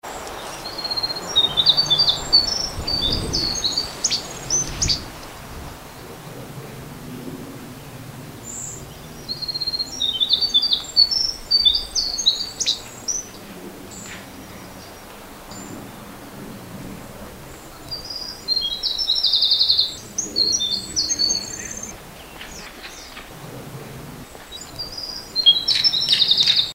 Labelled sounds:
Winter Wren (Troglodytes hiemalis)
- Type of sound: song
- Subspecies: pullus
- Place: Clingman's Dome, Great Smoky Mountains National Park, North Carolina, United States
- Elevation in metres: 2000
- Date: 2013-06-12 08:00